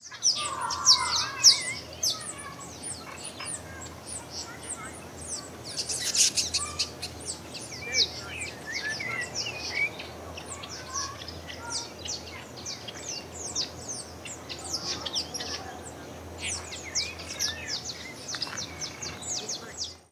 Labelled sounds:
Black-headed Weaver (Ploceus melanocephalus)
- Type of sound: call, song
- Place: Observatório de São Lourenço (near Almancil), Loulé, Faro, Portugal
- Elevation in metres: 0
- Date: 2022-04-18 16:01